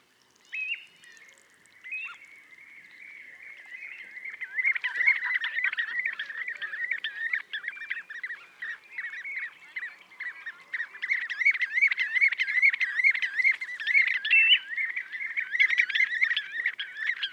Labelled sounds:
Common Ringed Plover (Charadrius hiaticula)